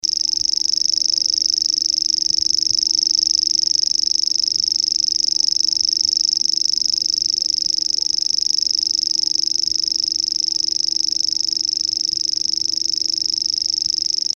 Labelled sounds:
Common Grasshopper Warbler (Locustella naevia)
- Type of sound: song
- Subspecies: naevia
- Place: Voren, Sandsöya, Norway
- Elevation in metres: 8
- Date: 2011-08-14 00:18